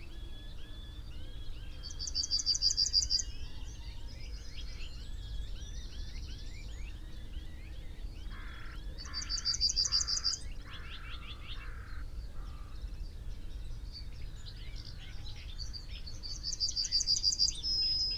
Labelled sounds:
Common Whitethroat (Curruca communis)
- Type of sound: song